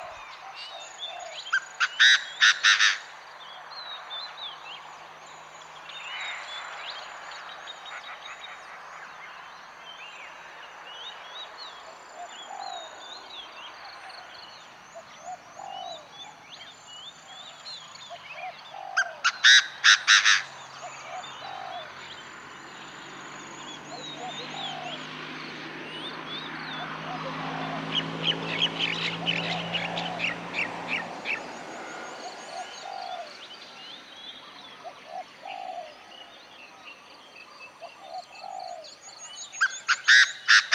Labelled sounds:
Chinese Francolin (Francolinus pintadeanus)
- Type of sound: song
- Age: adult
- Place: eBird hotspot: Baan Maka Nature Lodge, Kaeng Krachan, Thailand
- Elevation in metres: 130
- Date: 2023-02-11 08:42
- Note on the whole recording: Abandoned farmland near Baan Maka Resort